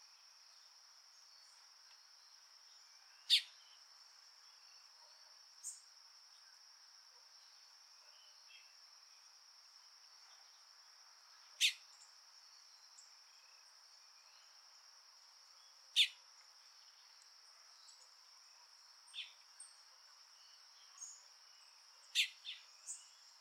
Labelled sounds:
Lemon-rumped Tanager (Ramphocelus icteronotus)
- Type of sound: call